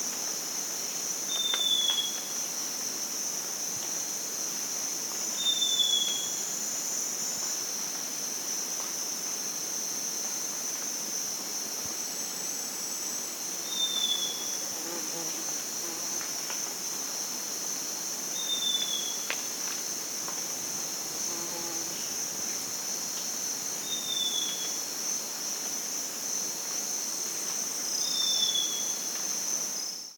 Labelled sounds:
Collared Gnatwren (Microbates collaris)
- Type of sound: song